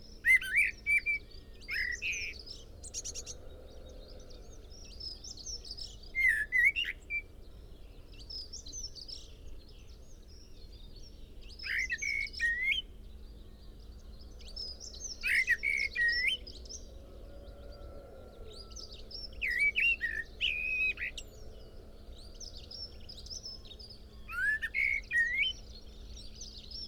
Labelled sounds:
Common Blackbird (Turdus merula)
- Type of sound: song